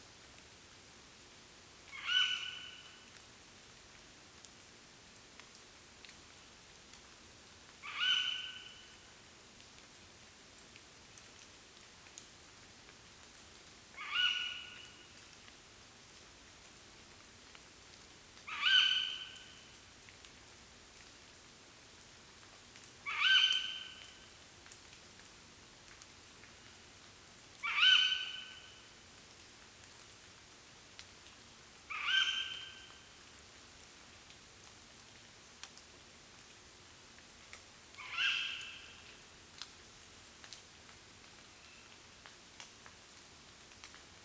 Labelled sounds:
Tawny Owl (Strix aluco)